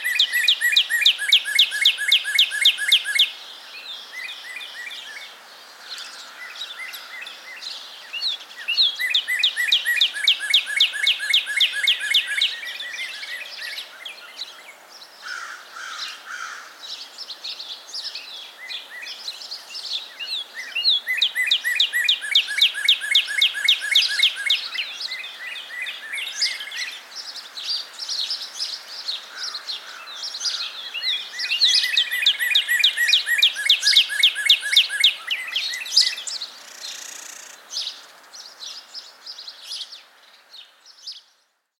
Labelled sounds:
Northern Cardinal (Cardinalis cardinalis)
- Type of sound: song